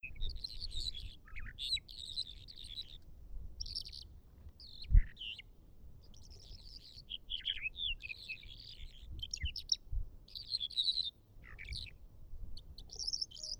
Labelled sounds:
Bimaculated Lark (Melanocorypha bimaculata)
- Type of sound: song
- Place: Yahyalı, Kayseri, Turkey
- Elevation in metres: 1500
- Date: 2018-06-08 18:30